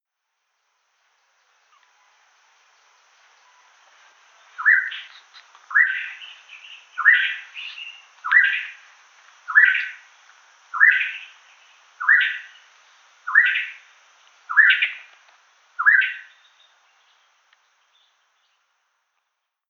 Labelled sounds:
Yellow-crowned Gonolek (Laniarius barbarus)
- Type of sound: song
- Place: Serrekunda, Kanifing Municipal Council, West Coast Region, Gambia
- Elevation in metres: 10
- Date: 2018-10-17 08:09